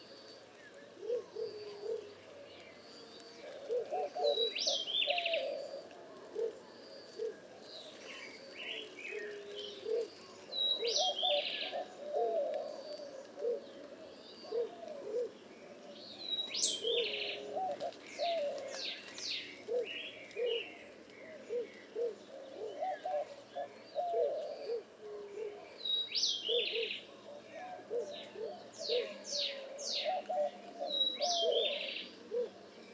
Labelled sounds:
Russet-crowned Motmot (Momotus mexicanus)